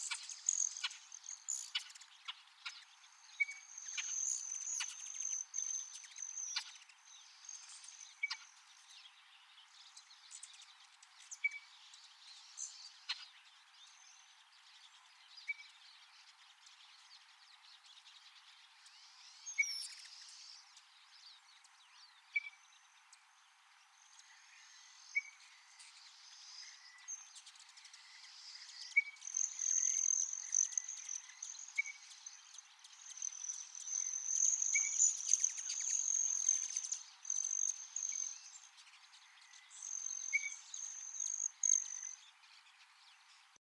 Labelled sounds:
Scott's Oriole (Icterus parisorum)
- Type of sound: call